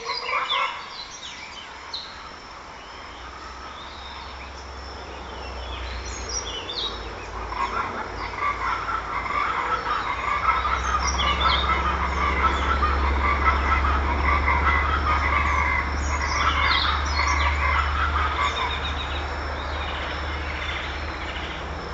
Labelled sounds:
Rufous-vented Chachalaca (Ortalis ruficauda)
- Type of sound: song